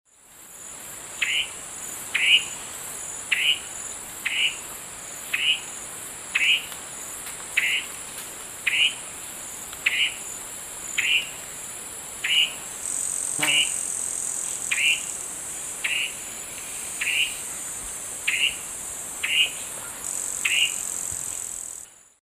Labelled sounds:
White-breasted Wood Wren (Henicorhina leucosticta)
- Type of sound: scold
- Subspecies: hauxwelli
- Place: Orellana: 'Yuturi Lodge', s-bank Río Napo, Ecuador
- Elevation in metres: 220